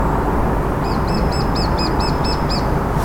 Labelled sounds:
Lesser Spotted Woodpecker (Dryobates minor)
- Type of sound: flight call
- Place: Halmstad, Halmstad Municipality, Hallands län, Sweden
- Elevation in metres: 40
- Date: 2020-09-18 18:00
- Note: Calling whilst flying